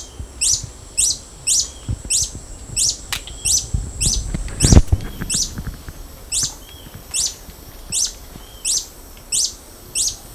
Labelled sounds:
Long-billed Hermit (Phaethornis longirostris)
- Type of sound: song